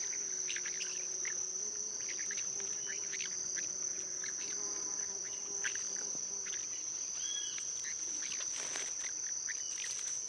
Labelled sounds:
Blaze-winged Parakeet (Pyrrhura devillei)
- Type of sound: call